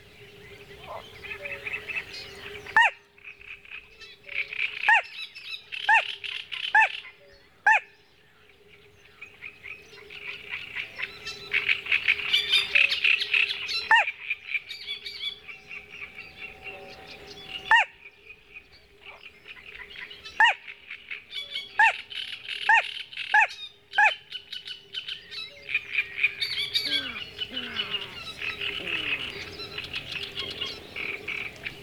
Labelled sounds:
Little Crake (Zapornia parva)